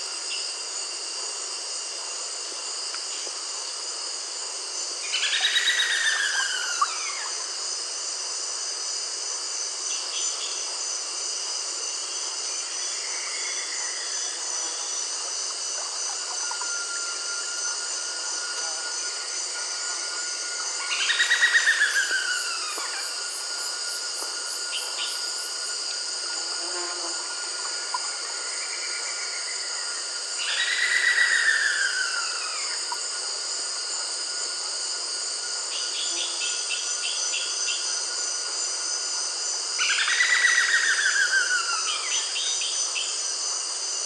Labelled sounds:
Amazonian Barred Woodcreeper (Dendrocolaptes certhia)
- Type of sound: song